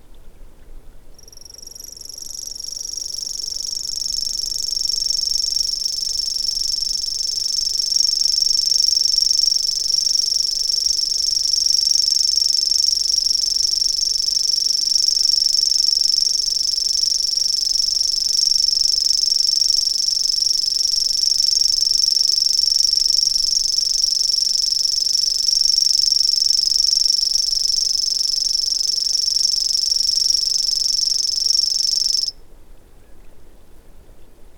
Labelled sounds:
Common Grasshopper Warbler (Locustella naevia)
- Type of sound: song